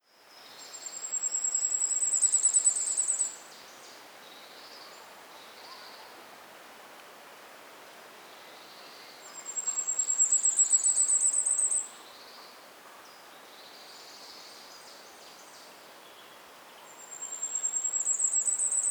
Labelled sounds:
Common Firecrest (Regulus ignicapilla)
- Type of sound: song
- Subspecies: balearicus
- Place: Ain Soltane, Ghardimaou, Jendouba, Tunisia
- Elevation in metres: 900
- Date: 2016-02-23 17:15